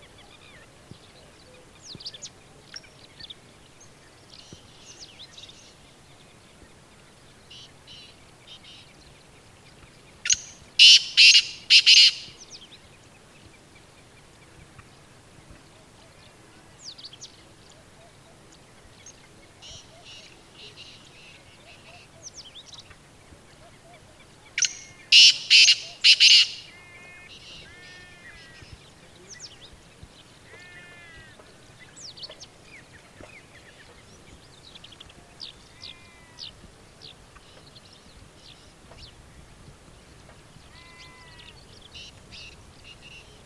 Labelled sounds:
Black Francolin (Francolinus francolinus)
- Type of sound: song